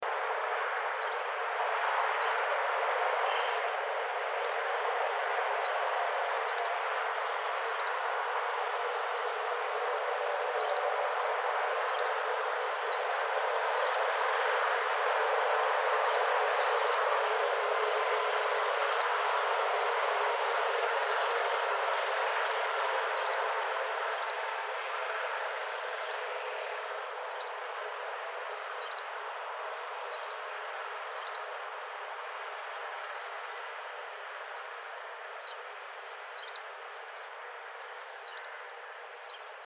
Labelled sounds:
Greenish Warbler (Phylloscopus trochiloides)
- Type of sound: call
- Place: Sultanpur Bird Sanctuary, India
- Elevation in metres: 220
- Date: 2013-01-20 07:35